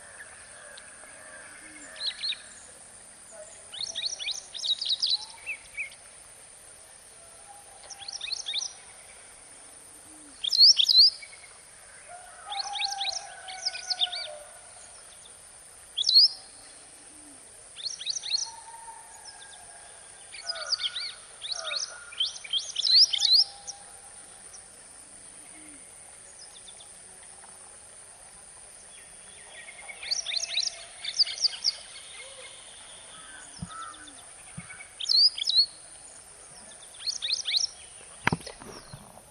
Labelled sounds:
White-browed Wagtail (Motacilla maderaspatensis)
- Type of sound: call
- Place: Pariyaram, Thrissur, Kerala, India
- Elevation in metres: 50
- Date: 2015-09-13 08:00